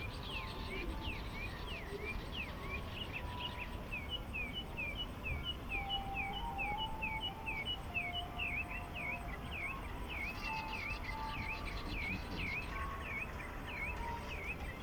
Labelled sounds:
African Thrush (Turdus pelios)
- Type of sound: song